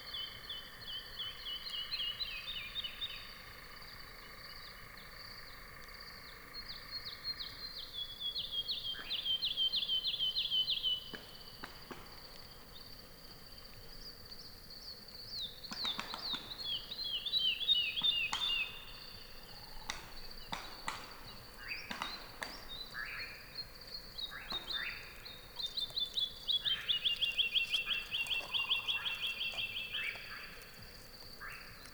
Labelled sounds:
European Nightjar (Caprimulgus europaeus)